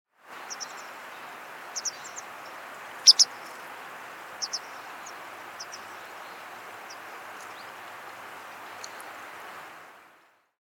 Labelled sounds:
Grey Wagtail (Motacilla cinerea)
- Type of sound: flight call
- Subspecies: cinerea
- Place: Gmina Maków Podhalański (near Maków Podhalański), Powiat suski, Małopolskie, Poland
- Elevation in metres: 360
- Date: 2021-10-02 12:00